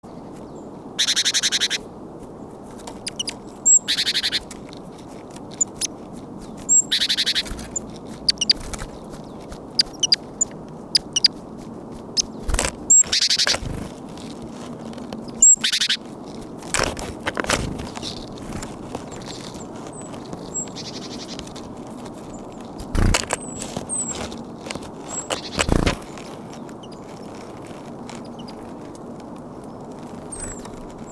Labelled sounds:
Great Tit (Parus major)
- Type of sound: call
- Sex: male
- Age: adult
- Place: Cheboksary, Gorod Cheboksary, Chuvashia, Russian Federation
- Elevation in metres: 180
- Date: 2020-02-15 09:00